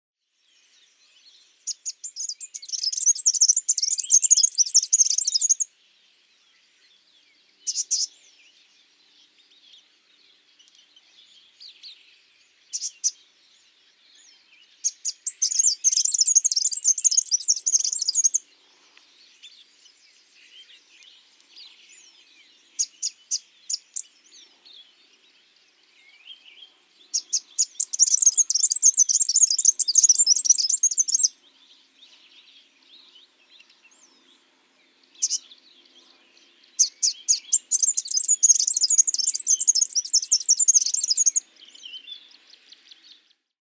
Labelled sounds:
Southern Double-collared Sunbird (Cinnyris chalybeus)
- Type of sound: song
- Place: Kirstenbosch Botanical Garden, Cape Town, Western Cape, South Africa
- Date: 2017-10-02 10:00